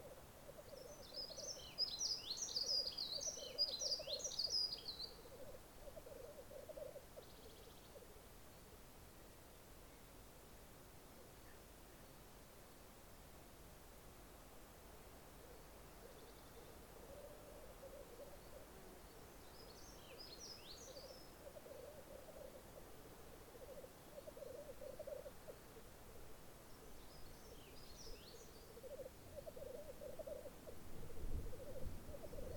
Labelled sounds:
Dunnock (Prunella modularis)
- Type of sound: song
- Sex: male
- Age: adult
- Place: Arrondissement de Grenoble (near Corrençon-en-Vercors), Isere, Auvergne-Rhône-Alpes, France
- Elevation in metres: 1800
- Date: 2023-06-15 06:03